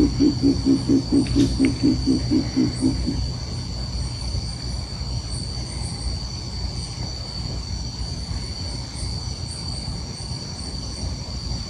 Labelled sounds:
Philippine Eagle-Owl (Bubo philippensis)
- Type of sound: call